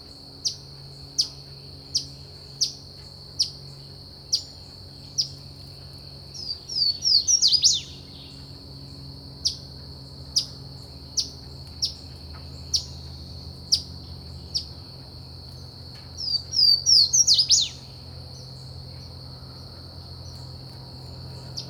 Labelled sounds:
Swainson's Warbler (Limnothlypis swainsonii)